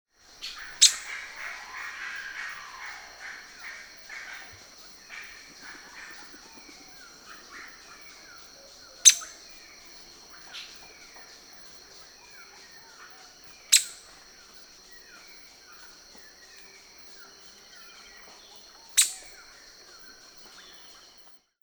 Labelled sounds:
Chestnut-crowned Gnateater (Conopophaga castaneiceps)
- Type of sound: call
- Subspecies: castaneiceps
- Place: Wildsumaco, 5km NW Guagua Sumaco, Napo, Ecuador
- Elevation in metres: 1450
- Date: 2011-02-14 16:10